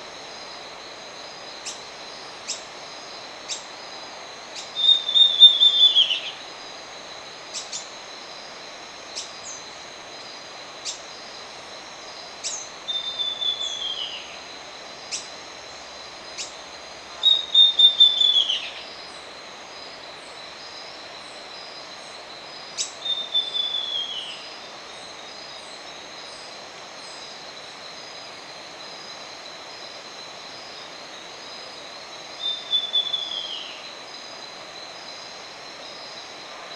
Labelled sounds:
Southern Chestnut-tailed Antbird (Sciaphylax hemimelaena)
- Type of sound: song